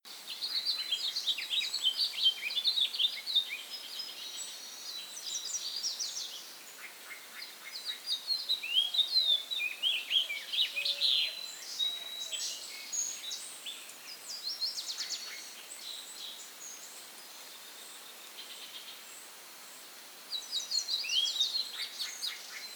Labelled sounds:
House Finch (Haemorhous mexicanus)
- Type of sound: song
- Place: Bill Williams River NWR, Arizona, United States
- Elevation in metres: 150
- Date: 2012-05-31 10:00
- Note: Natural song. Cut starts with a typical song, then gives two unusually rich songs